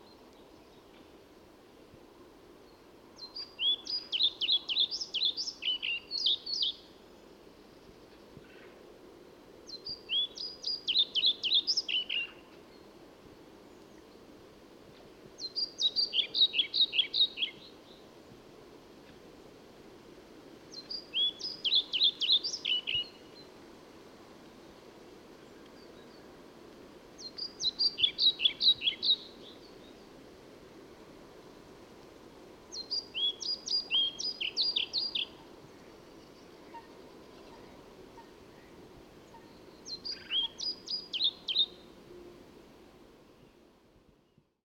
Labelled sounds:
European Pied Flycatcher (Ficedula hypoleuca)
- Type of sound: song